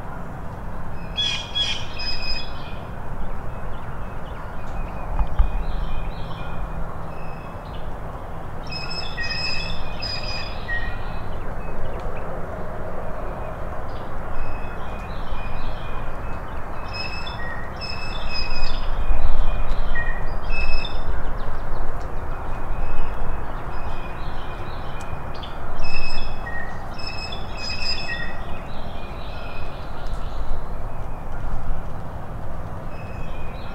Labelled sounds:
Blue Jay (Cyanocitta cristata)
- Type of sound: call